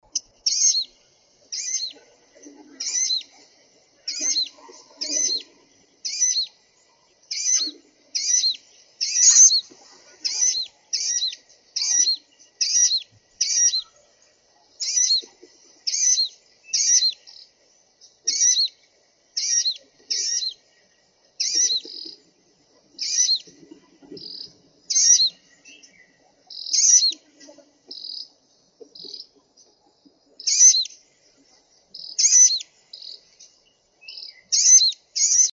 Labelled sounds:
Collared Sunbird (Hedydipna collaris)
- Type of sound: song
- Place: South Luangwa National Park Home, Zambia
- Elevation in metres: 510
- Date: 2005-05-20 08:20